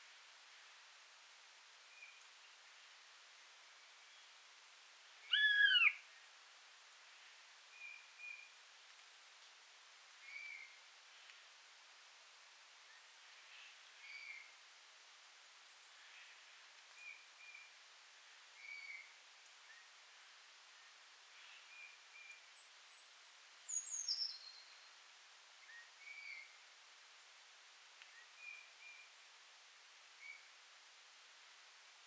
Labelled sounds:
Northern Goshawk (Accipiter gentilis)
- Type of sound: call